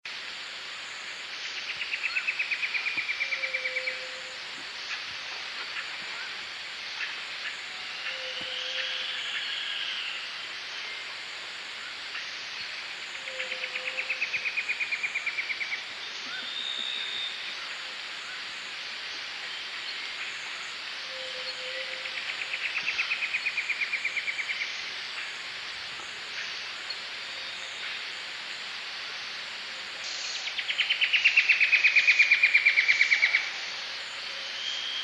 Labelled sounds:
White-flanked Antwren (Myrmotherula axillaris)
- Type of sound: song
- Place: Igarapé do Limão, Ilha do Curuá, Arquipélago do Bailique, Macapá, Amapá, Brazil
- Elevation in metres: 30
- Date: 1996-11-14 6:45
- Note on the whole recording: DCB 121-17B, natural and after play-back